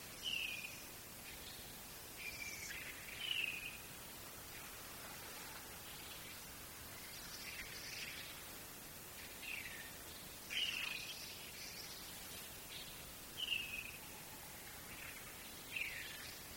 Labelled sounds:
Streaked Wren-Babbler (Gypsophila brevicaudata)
- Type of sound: call, song
- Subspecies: griseigularis
- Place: (Phnom Aoral) ឃុំ ត្រពាំងជោ, ស្រុកឱរ៉ាល់, ខេត្តកំពង់ស្ពឺ, Cambodia
- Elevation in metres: 1700
- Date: 2015-02-15 07:00